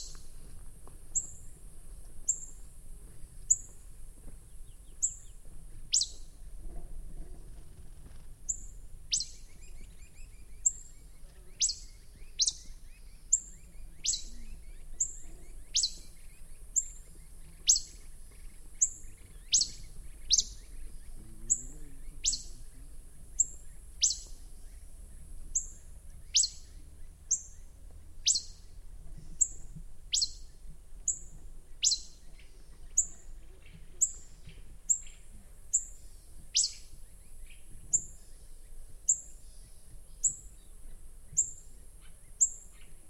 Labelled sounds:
Bridled Sparrow (Peucaea mystacalis)
- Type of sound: call